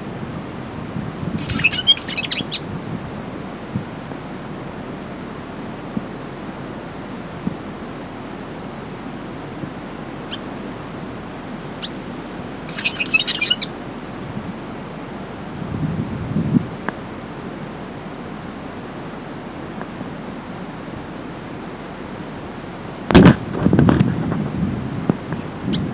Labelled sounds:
Gurney's Sugarbird (Promerops gurneyi)